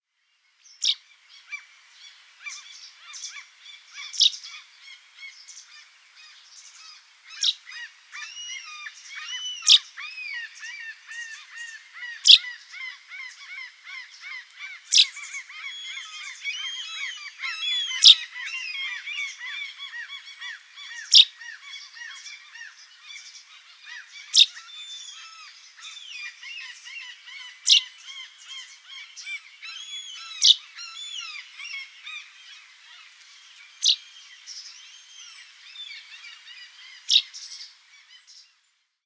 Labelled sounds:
Common Chaffinch (Fringilla coelebs)
- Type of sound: begging call
- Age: juvenile
- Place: Frosta, Nord-Trøndelag, Norway
- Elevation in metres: 0
- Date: 2015-07-24 14:00